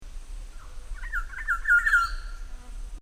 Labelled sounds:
Olive-backed Oriole (Oriolus sagittatus)
- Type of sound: call
- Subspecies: grisescens
- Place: Lakefield National Park, QLD, Australia
- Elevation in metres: 30